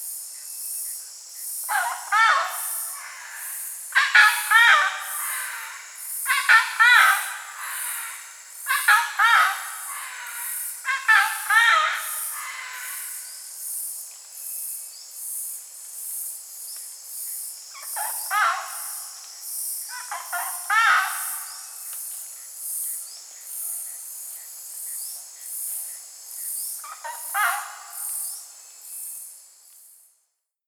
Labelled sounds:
Red-throated Caracara (Ibycter americanus)
- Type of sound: call
- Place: Sani Lodge, Sucumbíos, Ecuador
- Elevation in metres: 240
- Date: 2019-06-26 10:30